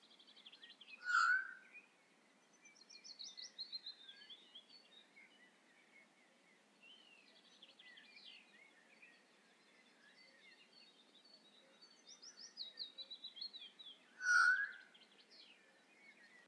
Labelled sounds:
Eurasian Jay (Garrulus glandarius)
- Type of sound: call
- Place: Oder-Spree (near Spreenhagen), Brandenburg, Germany
- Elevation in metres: 40
- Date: 2021-05-02 05:19